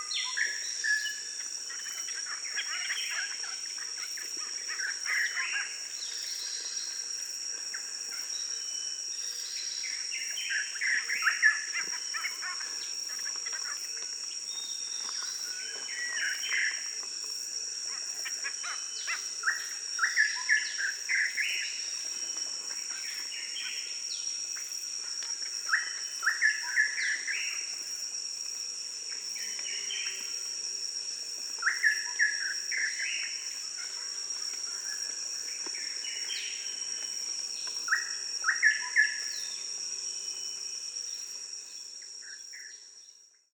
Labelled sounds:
Shining Drongo (Dicrurus atripennis)
- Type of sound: song
- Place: Ankasa NR, Ghana
- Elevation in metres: 100
- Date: 2017-11-08 07:07